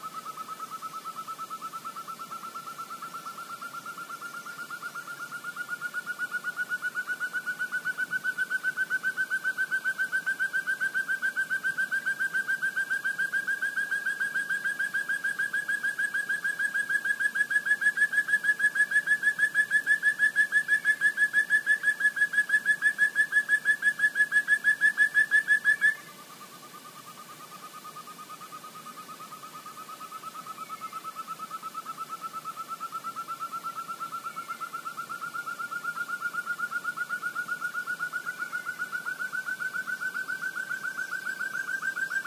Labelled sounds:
Barred Antthrush (Chamaeza mollissima)
- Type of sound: song